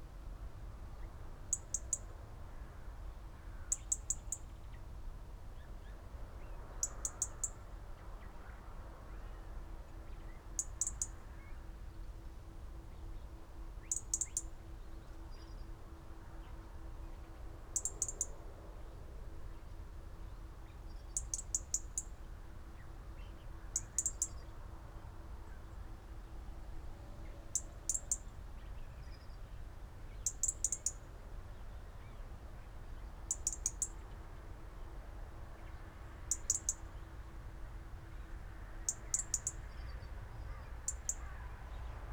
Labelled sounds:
European Robin (Erithacus rubecula)
- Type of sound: call